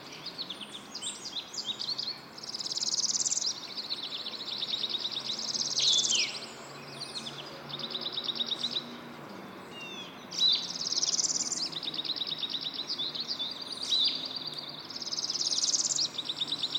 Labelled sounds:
Northern Parula (Setophaga americana)
- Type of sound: song
- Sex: male
- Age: adult
- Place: Mine Falls, Nashua, Hillsborough County, New Hampshire, United States
- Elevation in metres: 50
- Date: 2021-05-02 06:00